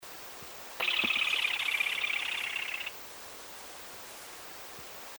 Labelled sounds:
Ruddy Crake (Laterallus ruber)
- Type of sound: chatter
- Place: Cockscomb Basin Jaguar Preserve, Dangriga Prov., Belize
- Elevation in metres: 70
- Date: 1994-03-15
- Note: Chatter, beginning cut off